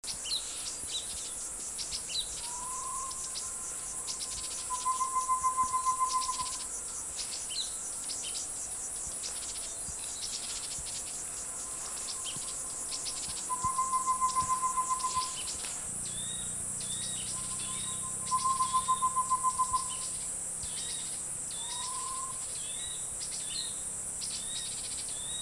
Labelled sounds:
Collared Owlet (Taenioptynx brodiei)
- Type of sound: call
- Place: Tambon Mae Ngon, Amphoe Fang, Chang Wat Chiang Mai, Thailand
- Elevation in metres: 1700
- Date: 2014-03-02 09:30